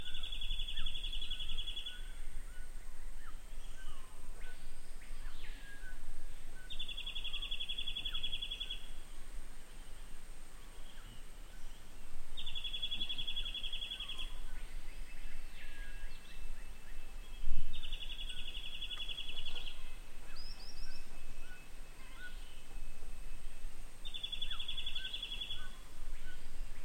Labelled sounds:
Trilling Gnatwren (Ramphocaenus melanurus)
- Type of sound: song
- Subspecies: albiventris
- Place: Canopy Walkway, Iwokrama Reserve, Guyana
- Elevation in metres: 100
- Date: 2010-03-15 16:50
- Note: after playback, not seen, our guide said it was Collared Gnatwren but it was in subcanopy. sounds like Andrew Spencer's cut from Venezuela